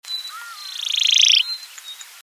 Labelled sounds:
Wailing Cisticola (Cisticola lais)
- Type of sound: call
- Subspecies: monticola
- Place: South Africa Kaapsehoop, South Africa
- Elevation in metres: 1600
- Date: 2010-01-01 5:47